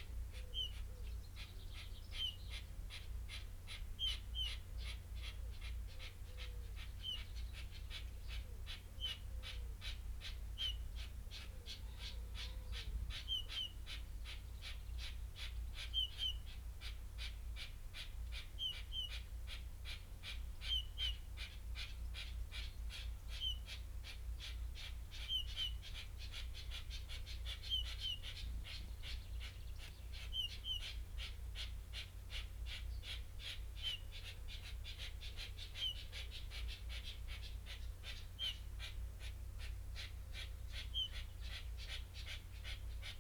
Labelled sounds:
Eurasian Bullfinch (Pyrrhula pyrrhula)
- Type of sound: call